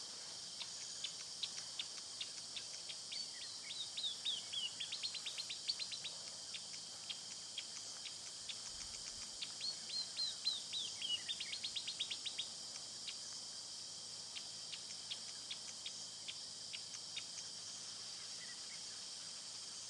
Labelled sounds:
Red-faced Cisticola (Cisticola erythrops)
- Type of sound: song
- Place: Hwange, Matabeleland North, Zimbabwe
- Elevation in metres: 950
- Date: 2014-11-17 08:00
- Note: Ending of call a slight variation compared to birds further north